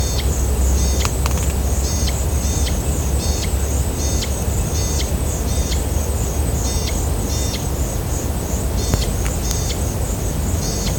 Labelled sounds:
Grey-backed Camaroptera (Camaroptera brevicaudata)
- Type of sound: call
- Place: Victoria Falls, Hwange, Matabeleland North Province, Zimbabwe
- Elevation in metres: 900
- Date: 2019-09-14 18:19
- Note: Bird seen calling along river at dusk about 2m away from me, unsure if alarm calling or normal call. Slightly larger than Prinia, uniformly brown without much in way of identifying features, tail held cocked up like Prinia. Recording gain increased and beginning rustling noises cut out